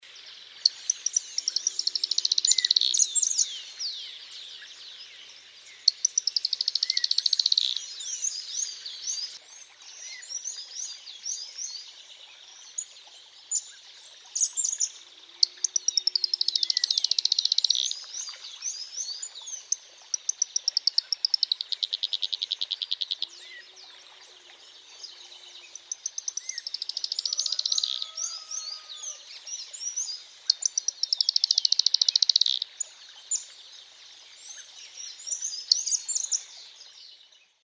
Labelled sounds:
Fork-tailed Flycatcher (Tyrannus savana)
- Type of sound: call, song
- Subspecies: savana
- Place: Cunha. Sítio Paraitinga, Brazil
- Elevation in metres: 780
- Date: 2002-12-31 05:02
- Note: Pasture and river bank, near farm buildings. Song by a single birded perched on power wires and then on the handrail of a bridge